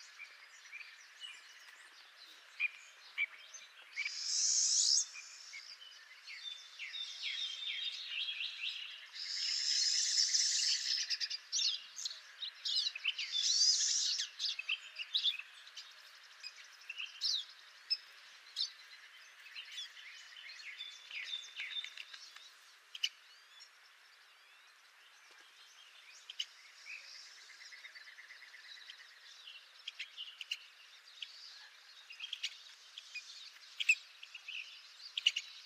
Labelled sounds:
Pine Siskin (Spinus pinus)